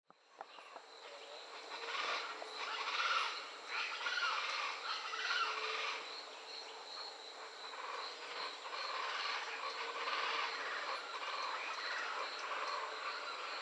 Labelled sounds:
White-bellied Chachalaca (Ortalis leucogastra)
- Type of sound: song
- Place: Taquillo, La Libertad, El Salvador
- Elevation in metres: 50
- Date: 2016-09-04 06:30
- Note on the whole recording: About 5 indivuduals at the distance